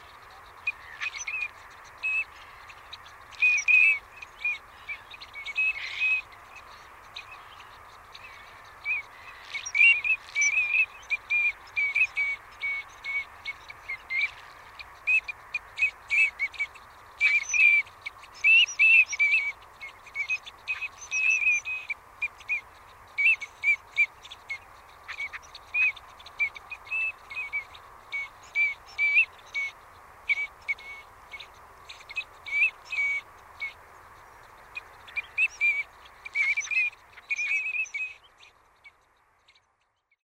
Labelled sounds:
Eurasian Teal (Anas crecca)
- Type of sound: song